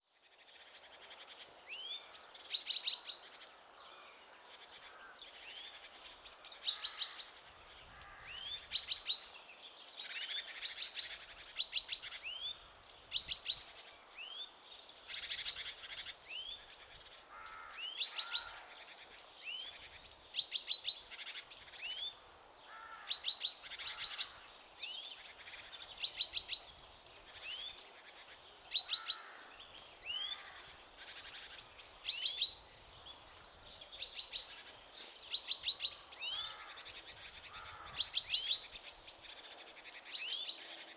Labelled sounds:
Great Tit (Parus major)
- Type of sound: alarm call, call
- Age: adult
- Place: Astorga (near Villadangos del Páramo), León, Castile and León, Spain
- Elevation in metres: 900
- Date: 2023-02-17 11:00
- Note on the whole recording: A group of 4-5 birds excited and calling with my presence